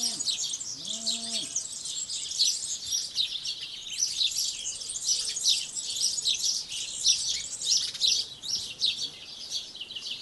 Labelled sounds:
House Sparrow (Passer domesticus)